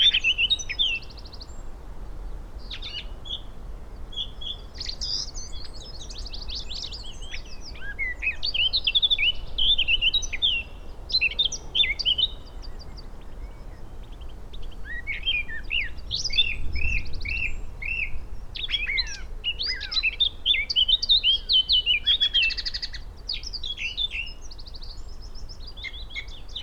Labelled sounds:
Eurasian Blackcap (Sylvia atricapilla)
- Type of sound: song